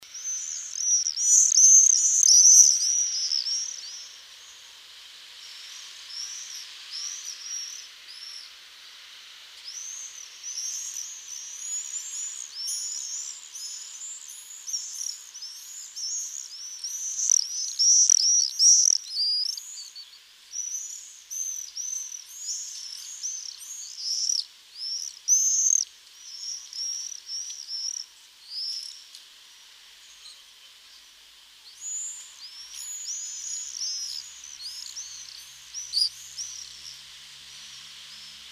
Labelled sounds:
Common Swift (Apus apus)
- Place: Warsaw, Vincenta van Gogha st. (ul. Wicnecnta wan Goga, Warszawa), Poland
- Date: 2012-06-28 20:20
- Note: about 10 bird circling around with the maximum of noise by the nests